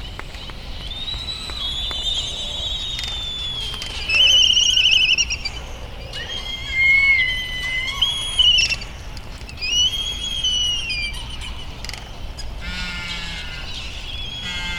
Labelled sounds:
Laysan Albatross (Phoebastria immutabilis)